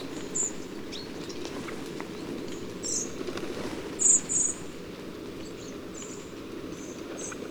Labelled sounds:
Common Blackbird (Turdus merula)
- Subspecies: merula